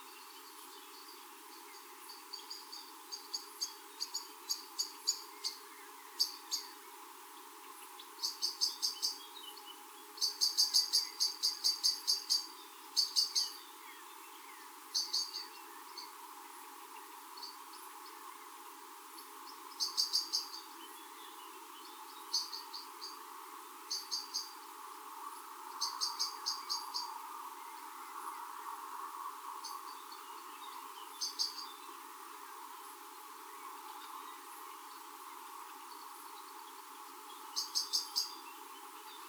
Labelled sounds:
Common Blackbird (Turdus merula)
- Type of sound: alarm call, call
- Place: Bobingen / Schwettinger -in Bayern, Germany
- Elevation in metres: 516
- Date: 2018-07-09